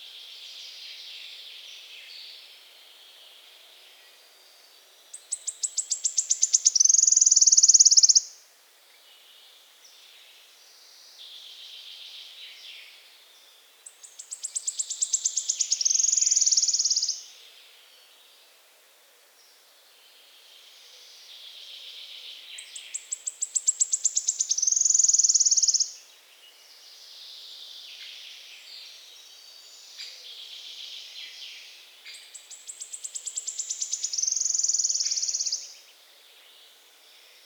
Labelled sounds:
Wood Warbler (Phylloscopus sibilatrix)
- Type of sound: song